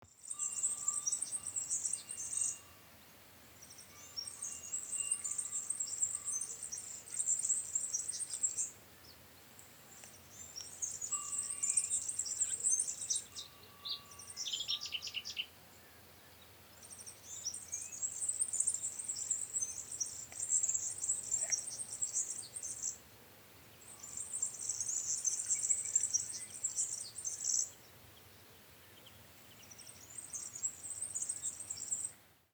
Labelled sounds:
European Serin (Serinus serinus)
- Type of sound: song
- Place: Ribeira do Almagem Zona Norte, Tavira, Faro, Portugal
- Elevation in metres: 10
- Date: 2021-03-17 18:26
- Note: Recorder: Samsung Galaxy A12 / RecForge II Editing: Audacity (High-pass filter 250Hz/6dB, sound normalized to -3dB)